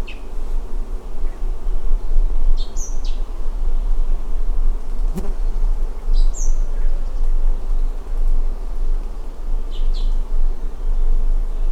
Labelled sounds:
Common Blackbird (Turdus merula)